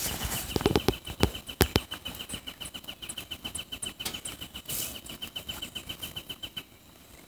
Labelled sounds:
Narino Tapaculo (Scytalopus vicinior)
- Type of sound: song
- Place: PNN Tatamá - Cerro Montezuma, Colombia
- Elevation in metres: 2000
- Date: 2016-10-17 05:46